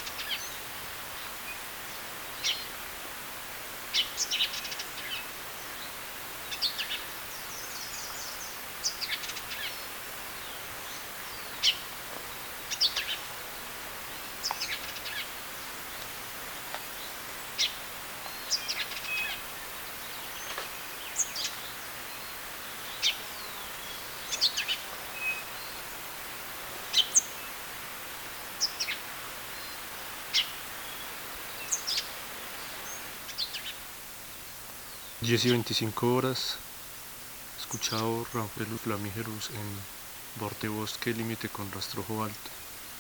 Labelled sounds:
Flame-rumped Tanager (Ramphocelus flammigerus)